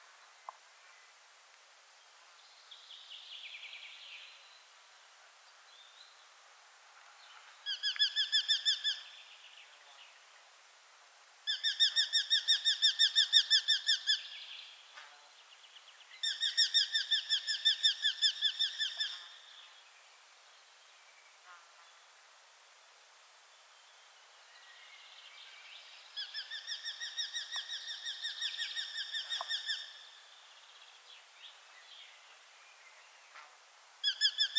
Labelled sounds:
Eurasian Hobby (Falco subbuteo)